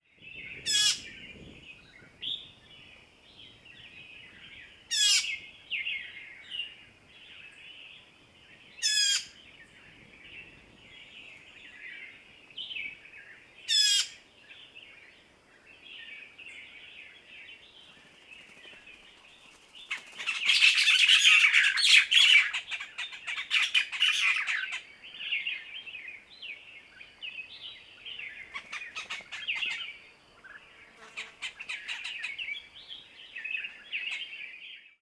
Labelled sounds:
Mauritius Bulbul (Hypsipetes olivaceus)
- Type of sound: call
- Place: Gorges View Point, Black River Gorges National Park, Savanne District, Mauritius
- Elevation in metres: 700
- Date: 2017-10-04 07:25